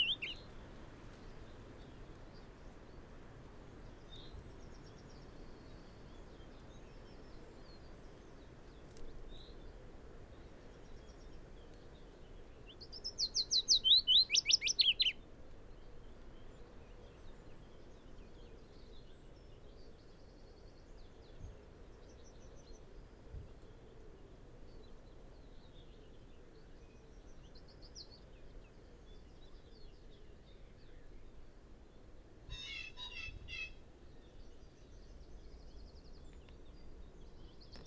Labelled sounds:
Willow Warbler (Phylloscopus trochilus)
- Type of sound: song